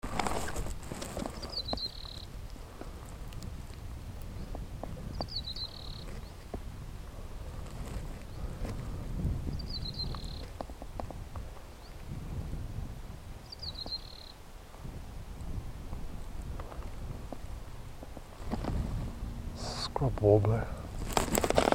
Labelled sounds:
Streaked Scrub Warbler (Scotocerca inquieta)
- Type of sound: call
- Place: Wadi near Masafi, Ras al Khaimah, United Arab Emirates
- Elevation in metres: 550
- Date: 2014-01-09 10:30
- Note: A more raspy vocalisation, a bit different to the song; be good to see this species split into African and Asian species